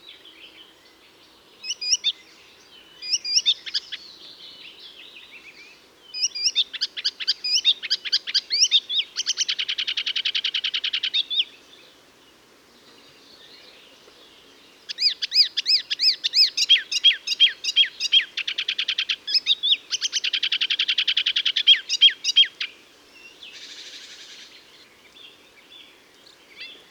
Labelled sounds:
Icterine Warbler (Hippolais icterina)
- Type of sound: song